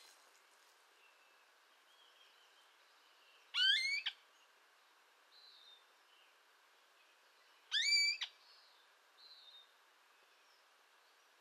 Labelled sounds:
Eared Quetzal (Euptilotis neoxenus)